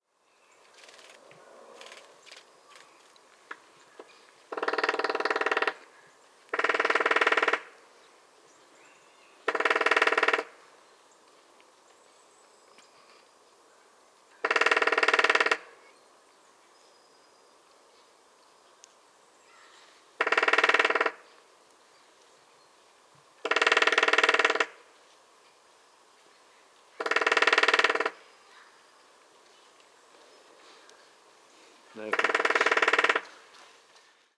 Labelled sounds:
Lesser Spotted Woodpecker (Dryobates minor)
- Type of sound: drumming
- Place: Driebergen-Rijsenburg, Utrechtse Heuvelrug, Utrecht, Netherlands
- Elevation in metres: 10
- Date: 2021-01-08 13:28